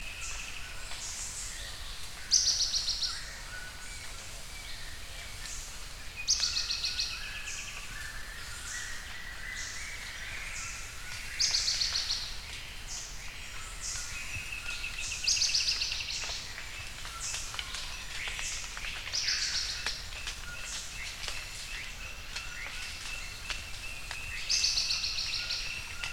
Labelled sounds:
Spot-backed Antbird (Hylophylax naevius)
- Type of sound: call
- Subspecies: ochraceus
- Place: Rio Cristalino Jungle Lodge, Mato Grosso, Brazil
- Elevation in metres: 200
- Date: 2005-07-26 10:00
- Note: ID certainty 100%. (Archiv. tape 376 side A track 1 seq. A)